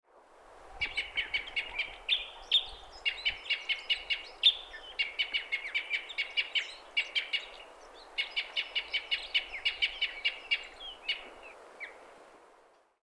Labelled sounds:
Red Crossbill (Loxia curvirostra)
- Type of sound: call
- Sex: male
- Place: Gmina Lipowiec Kościelny, mławski, mazowieckie, Poland
- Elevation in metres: 160
- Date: 2014-02-08 13:00